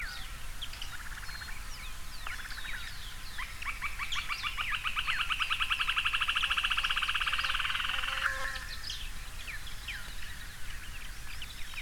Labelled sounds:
Red-shouldered Spinetail (Synallaxis hellmayri)